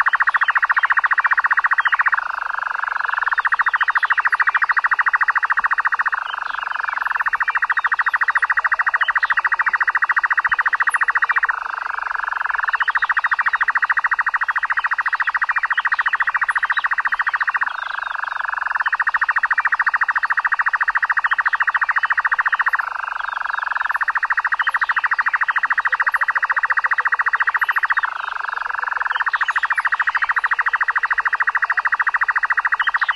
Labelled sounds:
Square-tailed Nightjar (Caprimulgus fossii)
- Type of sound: song